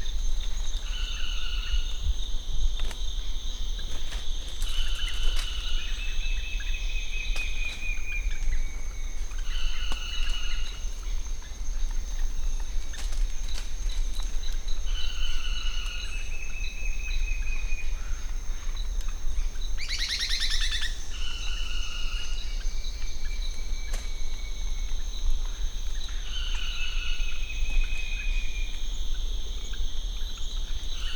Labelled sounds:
White-shouldered Fire-eye (Pyriglena leucoptera)